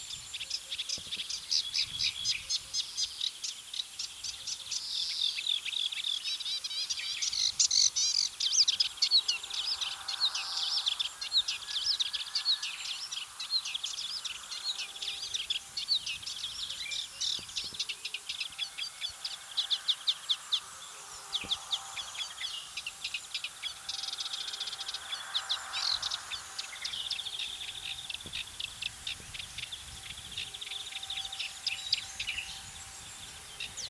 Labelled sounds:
Eurasian Reed Warbler (Acrocephalus scirpaceus)
- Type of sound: song